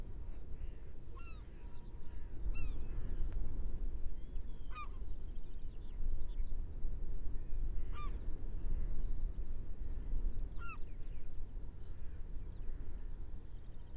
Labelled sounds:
European Herring Gull (Larus argentatus)
- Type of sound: call, flight call
- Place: Ryedale District (near Helperthorpe), North Yorkshire, England, United Kingdom
- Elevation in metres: 100
- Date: 2016-04-26 07:22
- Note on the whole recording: Herring gull calls ... not filtered ... parabolic ... background noise ... birds on ploughed field